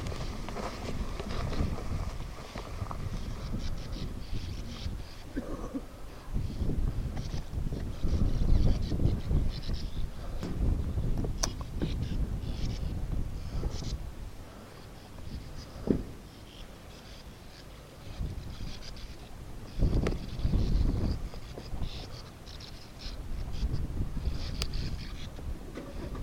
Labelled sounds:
Pale Martin (Riparia diluta)
- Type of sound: flight call
- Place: Harhorin, Kharkhorin, Uvurkhangai, Mongolia
- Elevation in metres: 1500
- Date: 2017-06-06 14:30
- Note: This was a mixed colony nesting in a gravel pit not too far from Kharkorin, with Sand Martin much the less common. These Pale Martins were virtually lacking any chest band